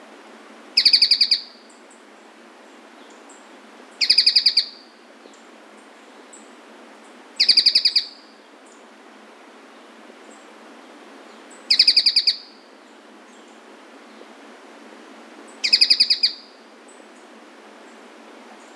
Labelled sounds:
Silvery-fronted Tapaculo (Scytalopus argentifrons)
- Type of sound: alarm call